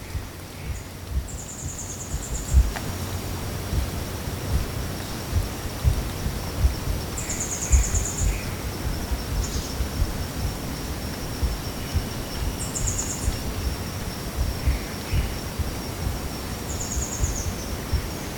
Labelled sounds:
Guira Tanager (Hemithraupis guira)
- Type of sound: song
- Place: Parque Provincial Cruce Caballero, Misiones, Argentina
- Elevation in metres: 650
- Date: 2019-03-24 10:30
- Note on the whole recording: En los alrededores del emblema del parque, el ejemplar de Timbó (Enterolobium contortisiliquum) de 40mt